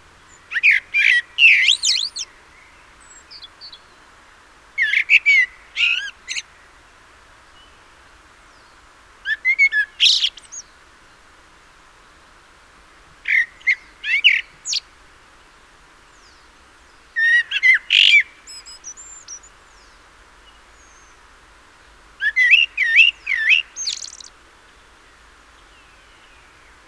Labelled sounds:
Common Blackbird (Turdus merula)
- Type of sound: song